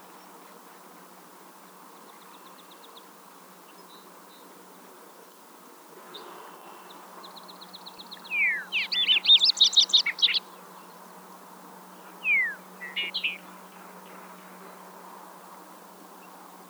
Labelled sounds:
Bobolink (Dolichonyx oryzivorus)